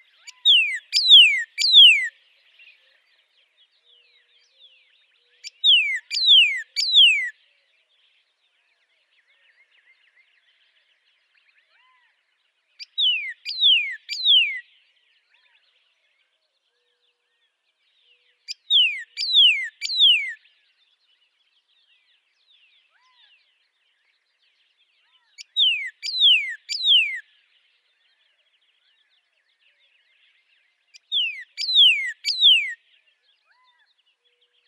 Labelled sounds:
Pyrrhuloxia (Cardinalis sinuatus)
- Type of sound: song